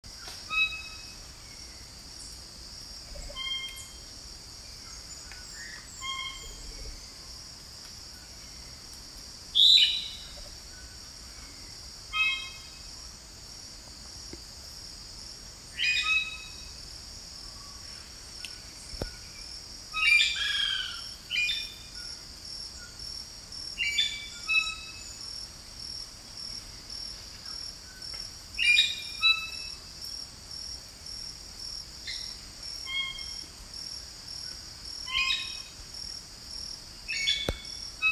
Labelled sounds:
White-bellied Parrot (Pionites leucogaster)
- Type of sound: call, song
- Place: Centro de Investigación y Conservación de Río Los Amigos (CICRA), Peru
- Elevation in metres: 260
- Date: 2018-07-25 14:00